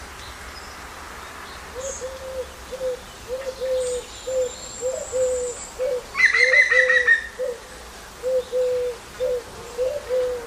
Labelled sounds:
European Green Woodpecker (Picus viridis)
- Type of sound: song
- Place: Pléhédel, Côtes-d'Armor, Bretagne, France
- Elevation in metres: 90
- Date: 2020-09-01 11:30